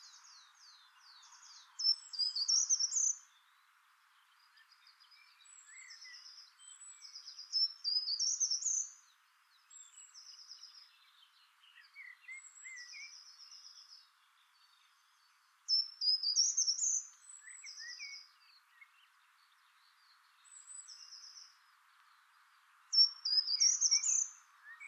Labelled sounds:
Short-toed Treecreeper (Certhia brachydactyla)
- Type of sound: song
- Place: Dahme-Spreewald (near Heidesee), Brandenburg, Germany
- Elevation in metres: 50
- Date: 2022-04-26 07:06